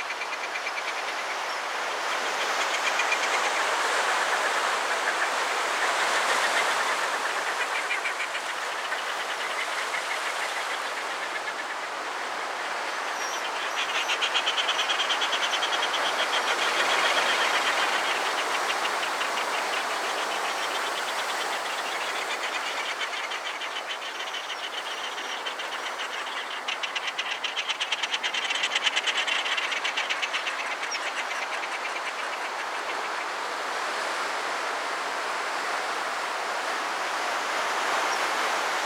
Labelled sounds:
Inca Tern (Larosterna inca)
- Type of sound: song